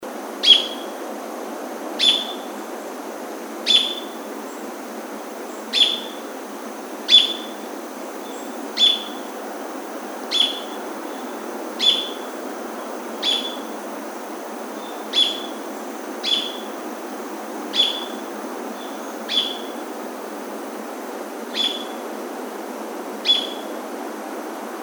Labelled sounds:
Zeledon's Antbird (Percnostola zeledoni)
- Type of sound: call
- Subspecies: berlepschi
- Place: Tandayapa Bird Lodge, Tandayapa Valley, Pichincha, Ecuador
- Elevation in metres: 1780
- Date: 2000-11-17 11:00